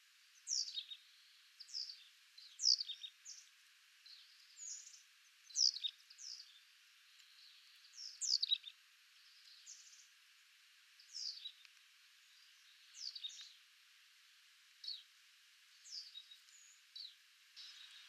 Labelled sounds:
Mexican Chickadee (Poecile sclateri)